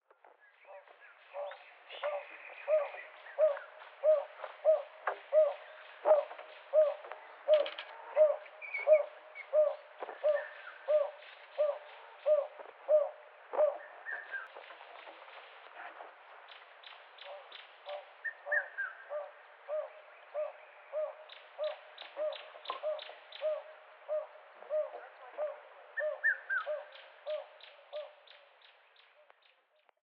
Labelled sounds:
Narina Trogon (Apaloderma narina)
- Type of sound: song
- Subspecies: narina
- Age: adult
- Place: George Municipality (near Wilderness), Garden Route District Municipality, Western Cape, South Africa
- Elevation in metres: 40
- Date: 2022-12-06 08:47